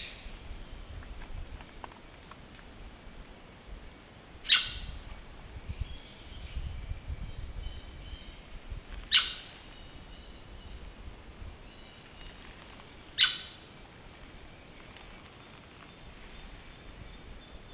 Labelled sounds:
Tooth-billed Bowerbird (Scenopoeetes dentirostris)
- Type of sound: song